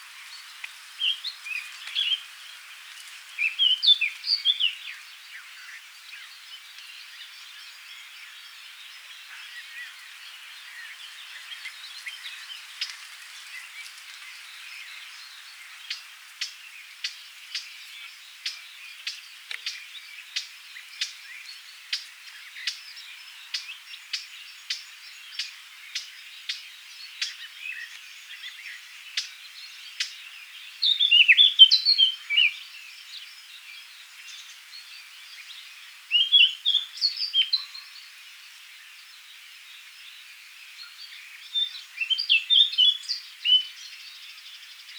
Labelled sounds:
Eurasian Blackcap (Sylvia atricapilla)
- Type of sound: call, song
- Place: Chania, Crete, Crete Region, Greece
- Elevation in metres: 200
- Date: 2017-02-27 16:30